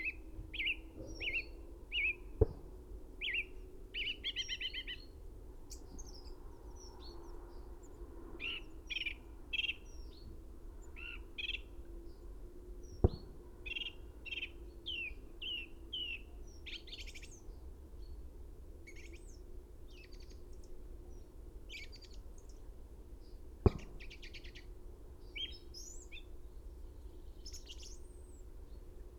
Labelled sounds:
Song Thrush (Turdus philomelos)
- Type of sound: song